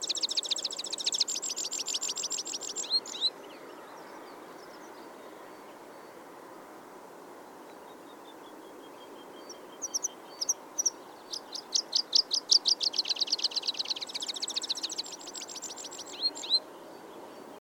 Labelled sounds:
Meadow Pipit (Anthus pratensis)
- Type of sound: song